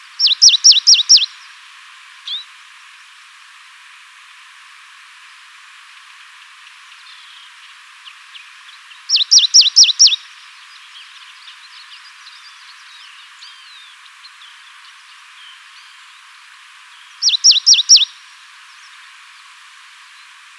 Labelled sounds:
Dusky Warbler (Phylloscopus fuscatus)
- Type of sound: song
- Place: Baikal Ringing Station, Tankhoy, Irkutsk, Russian Federation
- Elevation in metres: 440
- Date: 2018-06-07 06:18